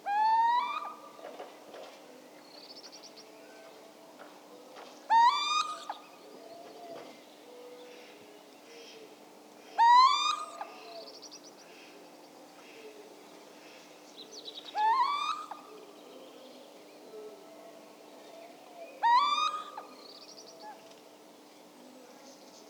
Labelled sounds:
Little Owl (Athene noctua)